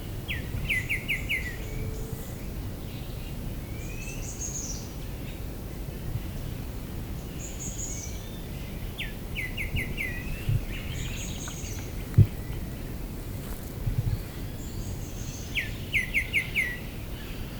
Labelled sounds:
White-winged Becard (Pachyramphus polychopterus)
- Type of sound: song
- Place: Botanical Garden UFJF (near Juiz de Fora), Juiz de Fora, Minas Gerais, Brazil
- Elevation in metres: 700
- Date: 2021-08-07 07:30